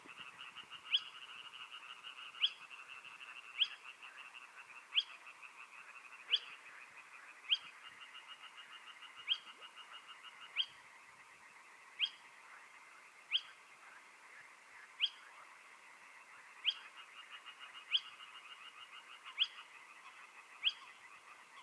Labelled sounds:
Spotted Crake (Porzana porzana)
- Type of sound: song
- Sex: male
- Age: adult
- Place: Forest-Montiers, Somme, Hauts-de-France, France
- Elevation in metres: 20
- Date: 2020-05-09 22:31
- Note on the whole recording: Unclear localisation for conservation purpose. Ask me if needed